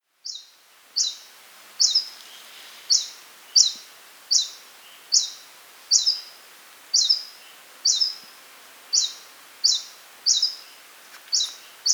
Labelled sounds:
Hume's Leaf Warbler (Phylloscopus humei)
- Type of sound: call
- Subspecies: mandellii
- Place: Chiang Rai HRDI, Huai Chomphu, Mueang Chiang Rai District, Chiang Rai, Thailand
- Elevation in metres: 1550
- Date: 2023-12-24 15:12